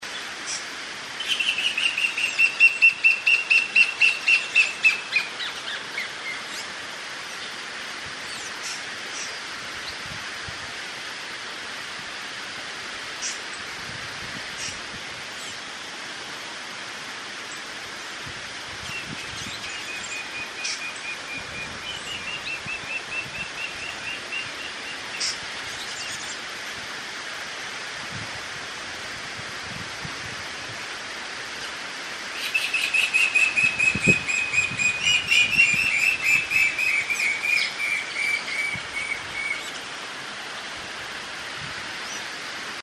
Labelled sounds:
Pacific Hornero (Furnarius cinnamomeus)
- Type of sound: song
- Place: Carretera Limón - La Victoria, Macará, Loja, Ecuador
- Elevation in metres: 600
- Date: 2011-11-18 11:00